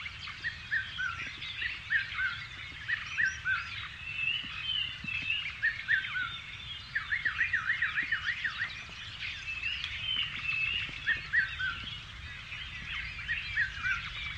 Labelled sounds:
Red-chested Cuckoo (Cuculus solitarius)
- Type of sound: song
- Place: Maasai lodge, Nairobi, Kenya
- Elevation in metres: 1600
- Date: 2011-11-24 08:00
- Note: H4n Røde Videomic